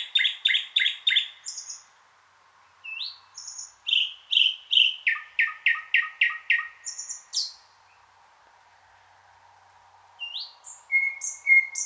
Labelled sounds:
Thrush Nightingale (Luscinia luscinia)
- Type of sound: song